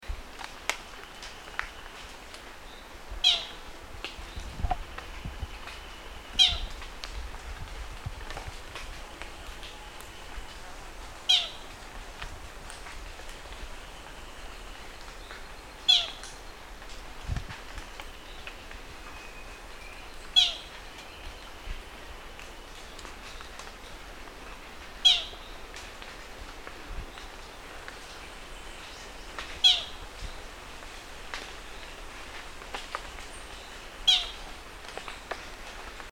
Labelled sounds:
Kinglet Manakin (Machaeropterus regulus)
- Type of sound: song
- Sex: male
- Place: Ibirapitanga, Ibirapitanga, Bahia, Brazil
- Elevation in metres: 110
- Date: 2015-10-30 07:30